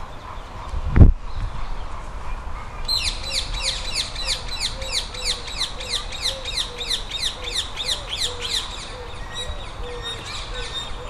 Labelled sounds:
Rose-ringed Parakeet (Psittacula krameri)
- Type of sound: call